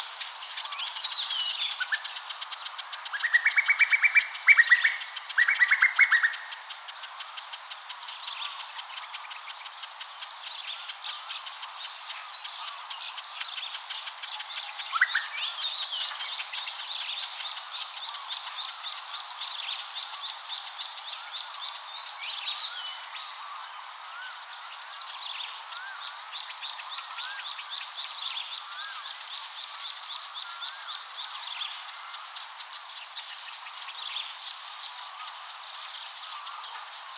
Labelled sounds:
Lanceolated Warbler (Locustella lanceolata)
- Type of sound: call
- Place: Sai Noi, Sai Noi District, Nonthaburi, Thailand
- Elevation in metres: 0
- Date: 2024-02-27 07:22